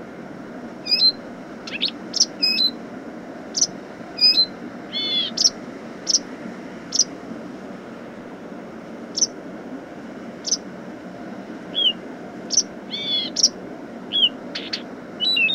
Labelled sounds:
Blyth's Reed Warbler (Acrocephalus dumetorum)
- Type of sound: song